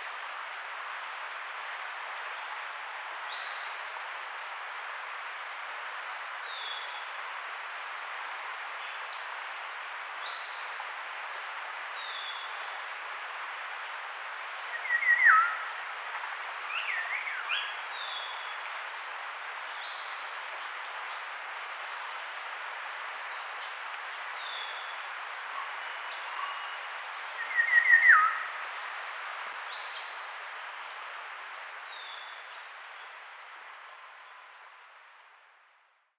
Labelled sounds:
Dark-throated Oriole (Oriolus xanthonotus)
- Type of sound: song